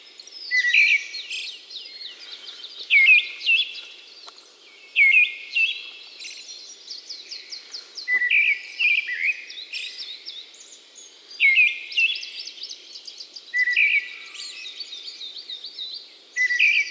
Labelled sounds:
Eyebrowed Thrush (Turdus obscurus)
- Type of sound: song
- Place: Slyudyansky District, Buryatia, Russian Federation
- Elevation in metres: 500
- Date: 2019-06-20 04:00